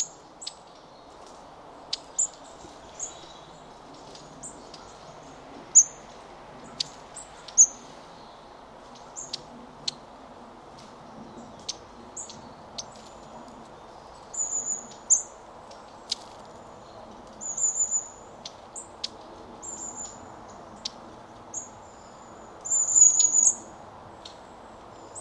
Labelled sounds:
Long-tailed Tit (Aegithalos caudatus)
- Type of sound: call